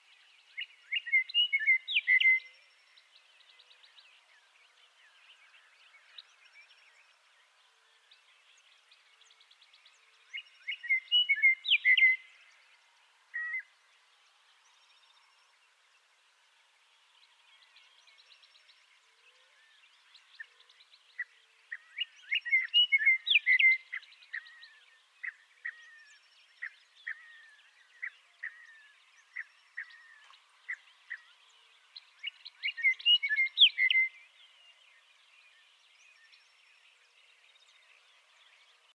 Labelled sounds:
Scott's Oriole (Icterus parisorum)
- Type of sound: dawn song